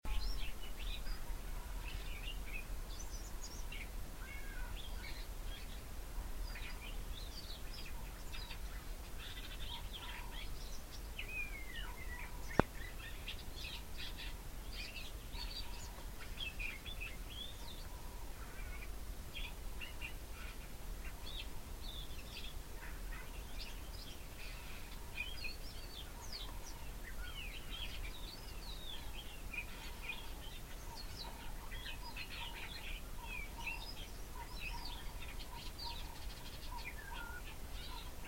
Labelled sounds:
Mocking Cliff Chat (Thamnolaea cinnamomeiventris)
- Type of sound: song
- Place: Somerset East, Western District, Eastern Cape, South Africa
- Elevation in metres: 1100
- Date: 2016-08-27 11:00